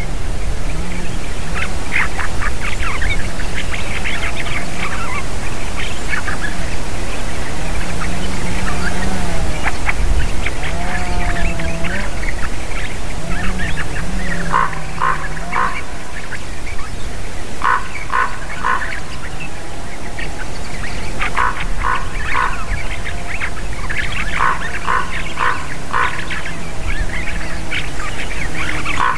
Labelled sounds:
Fieldfare (Turdus pilaris)
- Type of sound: song